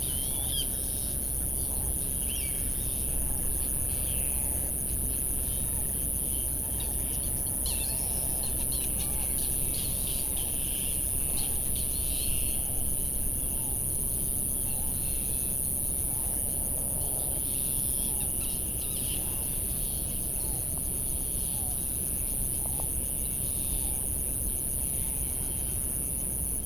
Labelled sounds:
Bonin Petrel (Pterodroma hypoleuca)